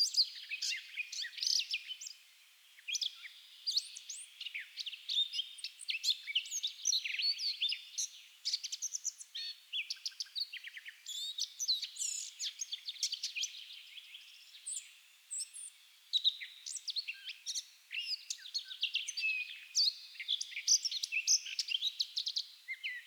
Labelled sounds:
Eurasian Blackcap (Sylvia atricapilla)
- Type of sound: song